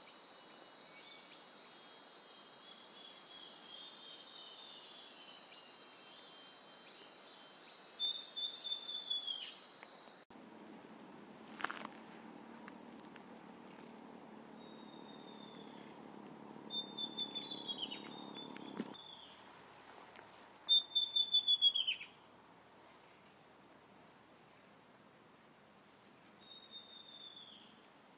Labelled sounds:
Southern Chestnut-tailed Antbird (Sciaphylax hemimelaena)
- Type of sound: song